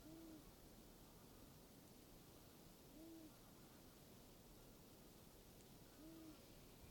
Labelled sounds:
Long-eared Owl (Asio otus)
- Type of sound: song
- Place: Lahemaa, Estonia
- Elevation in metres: 0
- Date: 2020-03-27 19:30